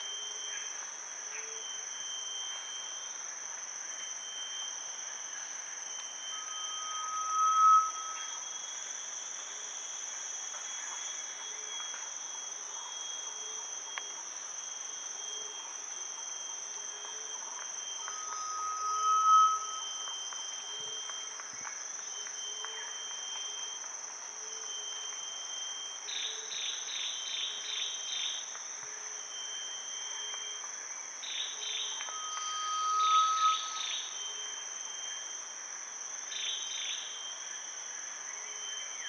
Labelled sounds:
Garnet Pitta (Erythropitta granatina)
- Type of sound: song